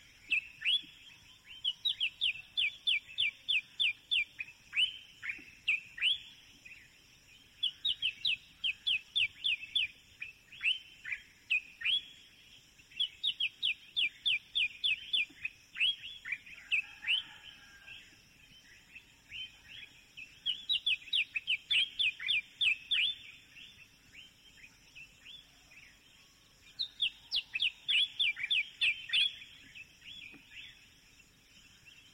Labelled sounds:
Splendid Sunbird (Cinnyris coccinigastrus)
- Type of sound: song